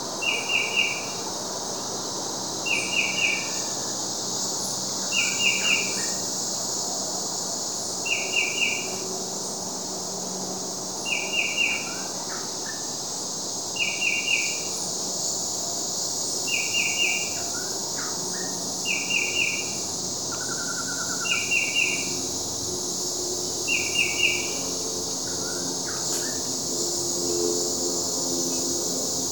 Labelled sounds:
Green Shrike-Vireo (Vireolanius pulchellus)
- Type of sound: song
- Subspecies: viridiceps
- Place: Parque Metropolitano, Panama City, Panama
- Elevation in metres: 130
- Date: 2019-08-04 08:40